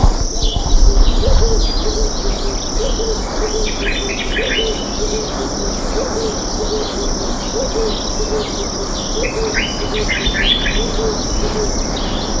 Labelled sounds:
Red-eyed Dove (Streptopelia semitorquata)
- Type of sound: Song
- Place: Gambia Fajara Golf Course, Gambia
- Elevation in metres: 10
- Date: 1995-11-19